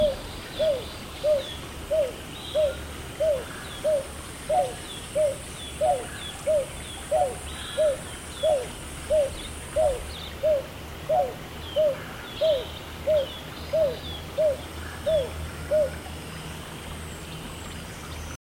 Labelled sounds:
Narina Trogon (Apaloderma narina)
- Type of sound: call
- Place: Port Alfred (near Bathurst), Western District, Eastern Cape, South Africa
- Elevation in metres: 70
- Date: 2014-11-14 12:00
- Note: A bird seen calling from a palm tree beside a small stream